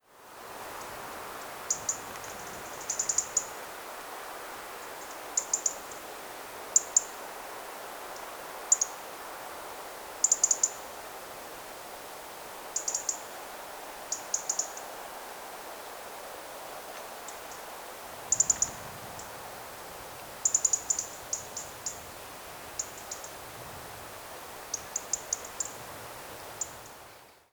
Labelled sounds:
European Robin (Erithacus rubecula)
- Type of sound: call
- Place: Marseille, Bouches-du-Rhône, Provence-Alpes-Côte d'Azur, France
- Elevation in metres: 180
- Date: 2014-12-14 14:30
- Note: High pass filter (1000 Hz, 6 dB)